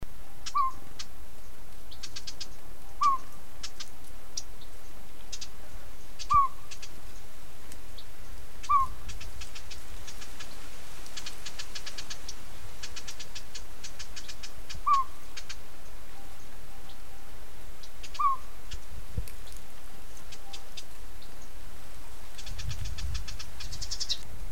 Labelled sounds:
Baja Pygmy Owl (Glaucidium hoskinsii)
- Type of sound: call
- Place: near San Antonio de la Sierra, Baja Sur, Mexico
- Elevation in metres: 800
- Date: 2007-03-19 13:00